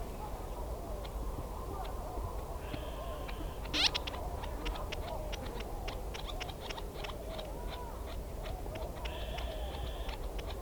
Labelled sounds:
Scissor-tailed Kite (Chelictinia riocourii)